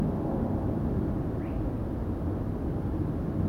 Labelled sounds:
Spotted Crake (Porzana porzana)
- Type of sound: nocturnal flight call
- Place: Bodegraven, Bodegraven-Reeuwijk, Zuid-Holland, Netherlands
- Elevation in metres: 0
- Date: 2022-10-16 1:10